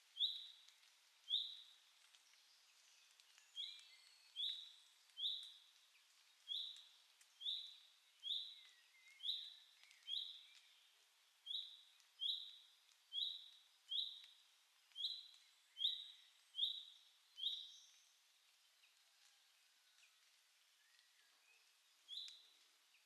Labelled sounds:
Common Chaffinch (Fringilla coelebs)
- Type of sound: call
- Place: Huldenberg, Vlaams-Brabant, Vlaanderen, Belgium
- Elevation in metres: 10
- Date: 2018-05-13 10:00